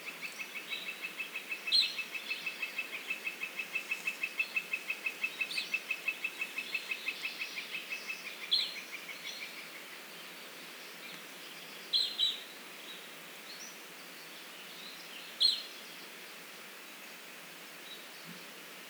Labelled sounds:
Evening Grosbeak (Hesperiphona vespertina)
- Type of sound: call